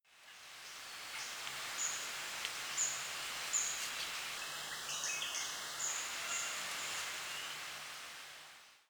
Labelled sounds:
Scarlet-backed Flowerpecker (Dicaeum cruentatum)
- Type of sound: flight call
- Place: Khlong Suan, Khlong Saeng Wildlife Sanctuary, Suratthani Province, Thailand
- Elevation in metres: 110
- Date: 2016-01-28 09:05